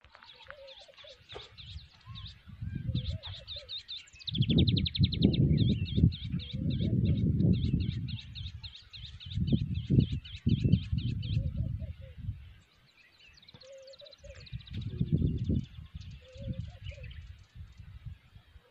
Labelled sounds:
Variable Sunbird (Cinnyris venustus)
- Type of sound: song
- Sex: male
- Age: adult
- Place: Mandegee farm, oloitoktok, Kenya
- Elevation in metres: 1500
- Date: 2021-01-06 8:33